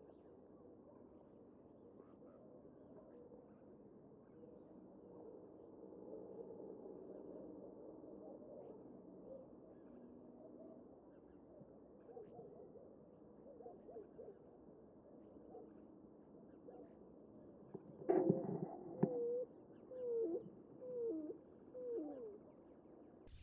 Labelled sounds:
Lesser Roadrunner (Geococcyx velox)
- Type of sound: song